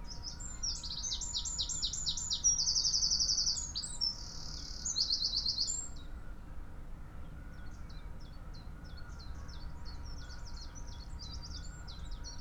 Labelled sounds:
Eurasian Wren (Troglodytes troglodytes)
- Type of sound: song